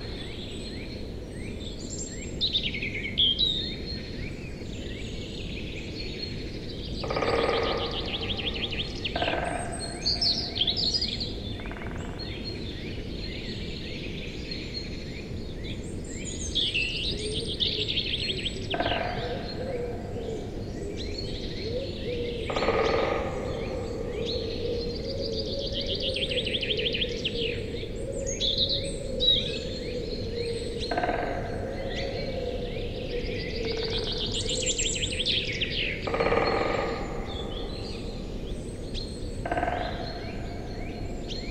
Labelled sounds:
Great Spotted Woodpecker (Dendrocopos major)
- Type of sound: drumming